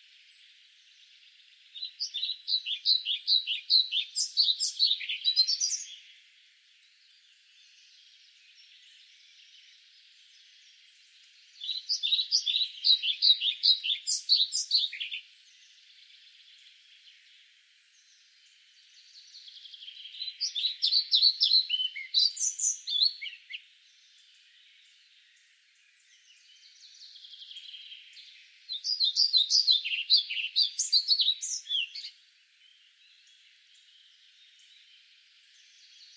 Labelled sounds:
European Pied Flycatcher (Ficedula hypoleuca)
- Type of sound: song